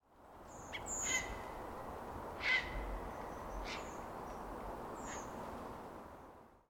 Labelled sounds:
Grey Heron (Ardea cinerea)
- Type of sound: call
- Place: Oxford Island, Lough Neagh, Co. Armagh, Northern Ireland, United Kingdom
- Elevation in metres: 10
- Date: 2021-12-23 12:00